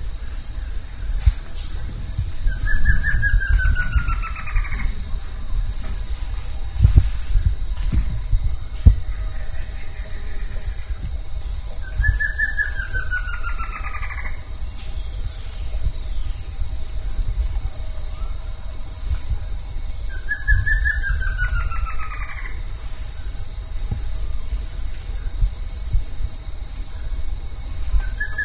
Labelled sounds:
Plain Antvireo (Dysithamnus mentalis)
- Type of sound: song